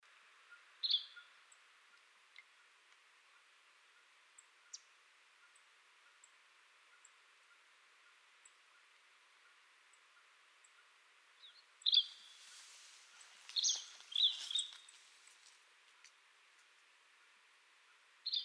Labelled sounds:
Buff-breasted Flycatcher (Empidonax fulvifrons)
- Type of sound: call, song
- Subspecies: pygmaeus
- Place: Cave Creek Canyon, Middle Fork, Chiricahua Mountains, Cochise County, Arizona, United States
- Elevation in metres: 1600
- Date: 2016-04-22 06:40